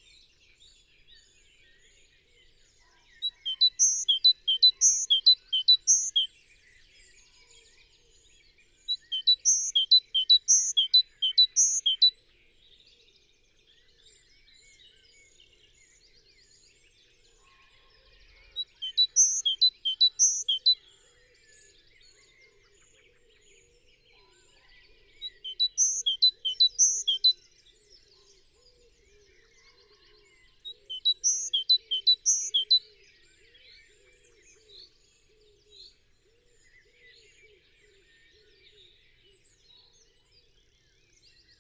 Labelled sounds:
Great Tit (Parus major)
- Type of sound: call